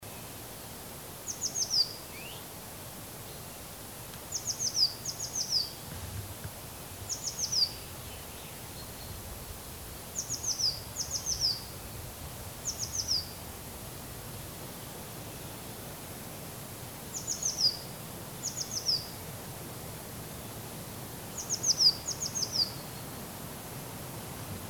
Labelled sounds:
Eurasian Blue Tit (Cyanistes caeruleus)
- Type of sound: subsong?
- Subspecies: caeruleus
- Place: Hallands Väderö, Sweden
- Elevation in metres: 5
- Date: 2017-05-04 15:03
- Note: Seemed to be a song, given incessantly from top of oaks in tall beech-oak forest